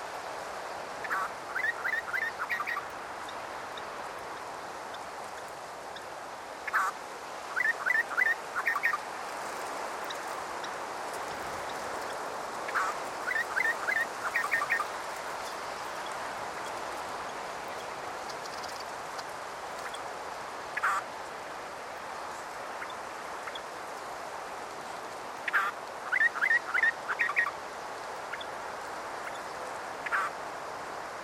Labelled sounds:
Cape Verde Warbler (Acrocephalus brevipennis)